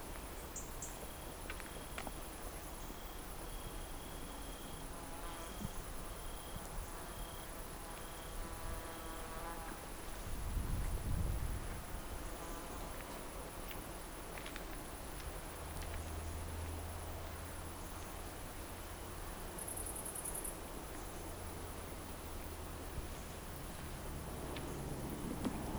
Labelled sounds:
Great Green Bush-cricket (Tettigonia viridissima)
- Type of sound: calling song